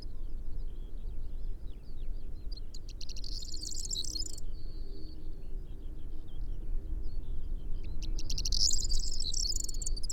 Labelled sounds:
Corn Bunting (Emberiza calandra)
- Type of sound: song